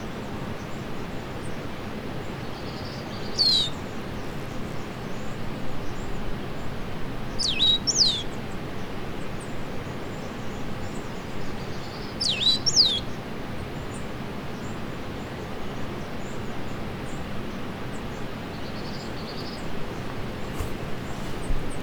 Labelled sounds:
Golden-collared Tanager (Iridosornis jelskii)
- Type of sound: song